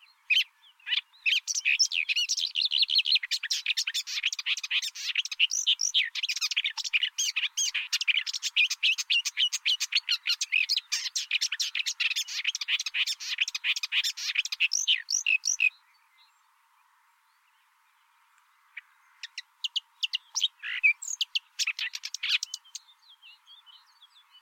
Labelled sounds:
Marsh Warbler (Acrocephalus palustris)
- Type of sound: song